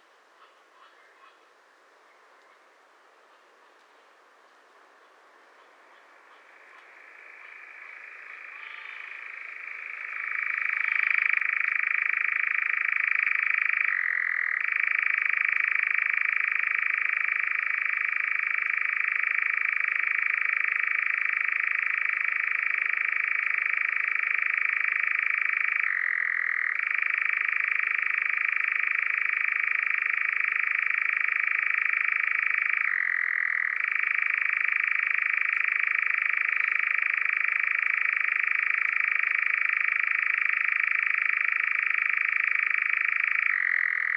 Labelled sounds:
European Nightjar (Caprimulgus europaeus)
- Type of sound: song